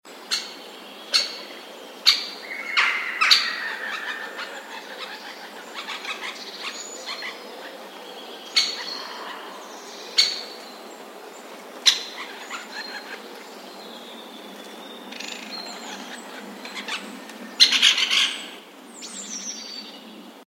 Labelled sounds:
Great Spotted Woodpecker (Dendrocopos major)
- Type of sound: call
- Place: Wormley Wood, Herts, United Kingdom
- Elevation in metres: 50
- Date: 2010-04-04
- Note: Mistle Thrush-like call at 15s